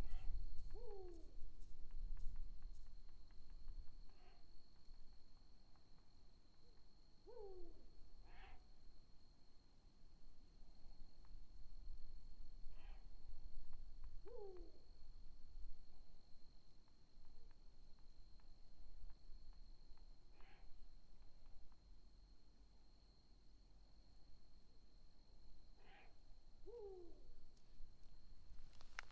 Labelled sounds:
Pharaoh Eagle-Owl (Bubo ascalaphus)